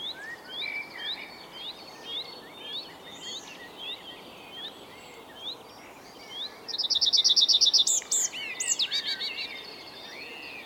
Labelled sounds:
Common Redstart (Phoenicurus phoenicurus)